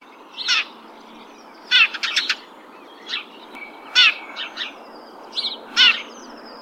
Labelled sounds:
Eurasian Tree Sparrow (Passer montanus)
- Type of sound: alarm call
- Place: Muurame, Central Finland, Finland
- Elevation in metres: 160
- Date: 2011-04-28 07:00